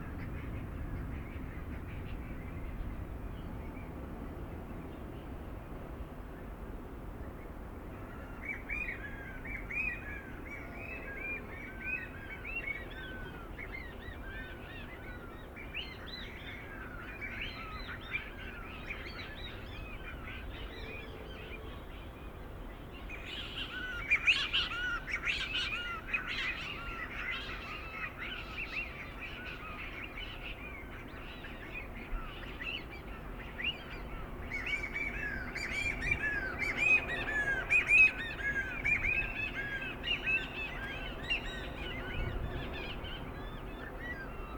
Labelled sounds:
Boyd's Shearwater (Puffinus boydi)